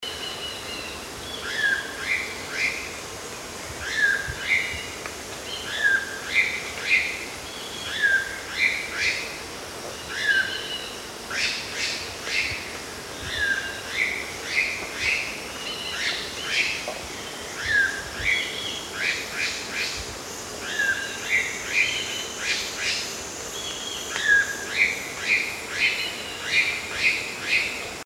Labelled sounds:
White-necked Thrush (Turdus albicollis)
- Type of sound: call
- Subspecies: spodiolaemus
- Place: Napo: Napo Galeras, Ecuador
- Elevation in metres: 1175
- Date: 2005-04-03 16:00